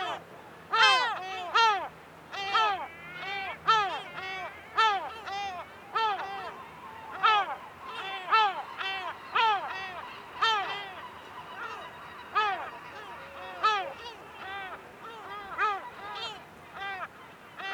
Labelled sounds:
Yellow-legged Gull (Larus michahellis)